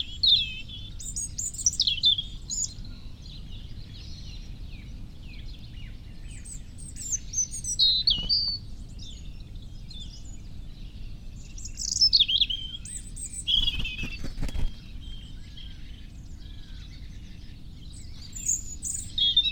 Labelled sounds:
European Robin (Erithacus rubecula)
- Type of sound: song